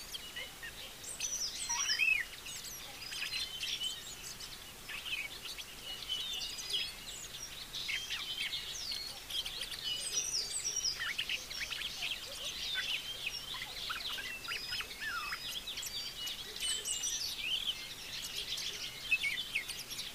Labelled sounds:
Song Thrush (Turdus philomelos)
- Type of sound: subsong